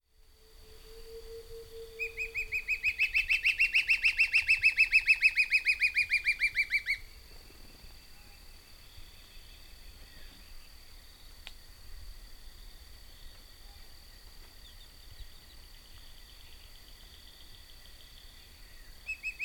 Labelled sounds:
Planalto Woodcreeper (Dendrocolaptes platyrostris)
- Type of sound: song
- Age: adult
- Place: Capim-azul- São José dos Campos-São Paulo, Brazil
- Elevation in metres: 1500
- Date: 2011-02-12 16:00